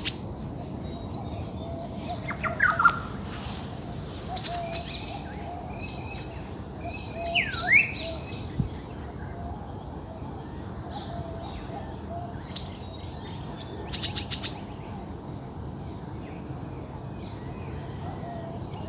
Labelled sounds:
Green Oriole (Oriolus flavocinctus)
- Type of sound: song